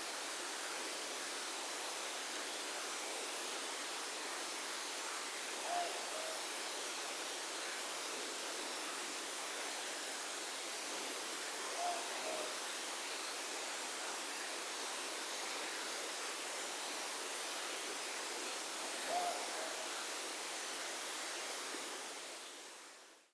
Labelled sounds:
Australian Boobook (Ninox boobook)
- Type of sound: song